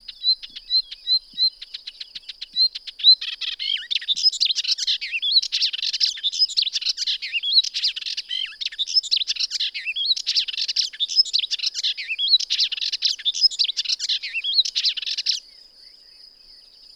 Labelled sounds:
Melodious Warbler (Hippolais polyglotta)
- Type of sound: song
- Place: Arboussols, Pyrénées-Orientales, Occitanie, France
- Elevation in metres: 600
- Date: 2017-05-25 20:00
- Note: Tascam DR05 - Wildtronics parabole. During a bird training for AFB (French Agency for Biodiversity - Agence française pour la biodiversité) - One song